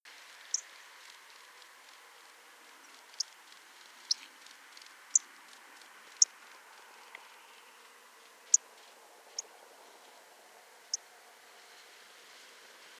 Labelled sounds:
Yellowhammer (Emberiza citrinella)
- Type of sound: call, flight call
- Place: Moisson, Yvelines, Île-de-France, France
- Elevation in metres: 30
- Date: 2018-11-24 09:00